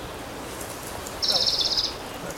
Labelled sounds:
Eastern Bonelli's Warbler (Phylloscopus orientalis)
- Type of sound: song
- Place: Heemskerk, Heemskerk, Noord-Holland, Netherlands
- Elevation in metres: 10
- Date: 2018-05-14 17:00